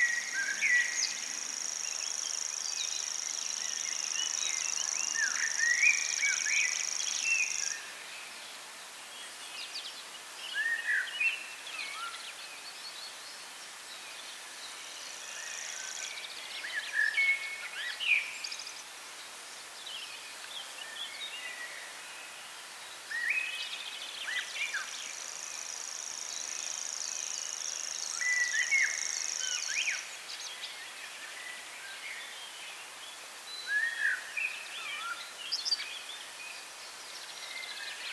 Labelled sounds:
Common Blackbird (Turdus merula)
- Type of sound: song